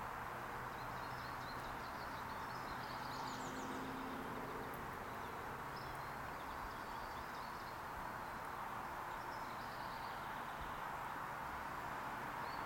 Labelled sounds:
American Redstart (Setophaga ruticilla)
- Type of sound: song